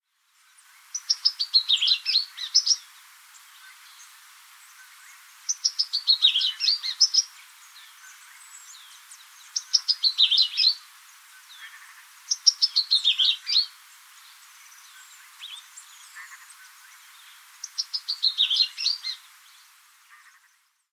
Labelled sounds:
Ashy Flycatcher (Muscicapa caerulescens)
- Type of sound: song
- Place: Bathurst District, Eastern Cape, South Africa
- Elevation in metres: 70
- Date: 2016-08-25 08:43
- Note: Two birds seen in a forest clearing near a stream